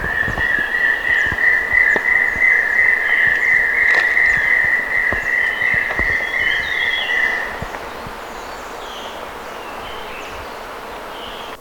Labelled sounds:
Large Hawk-Cuckoo (Hierococcyx sparverioides)
- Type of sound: song
- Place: Pulchowki Mountain, Kathmandu, Nepal
- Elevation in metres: 1500
- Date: 1999-03-09